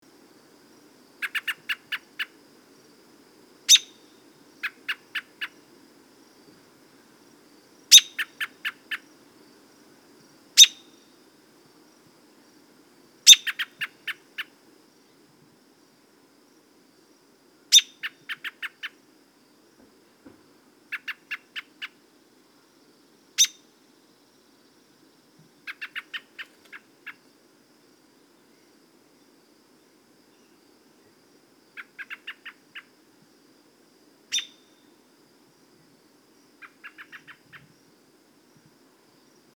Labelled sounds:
American Robin (Turdus migratorius)
- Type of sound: call
- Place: Blue Bell Campground, Custer State Park, South Dakota, United States
- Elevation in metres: 1500
- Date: 2015-06-23 21:00
- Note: Calling from a stand of young ponderosa pines at dusk. Filtered lightly below 1kHz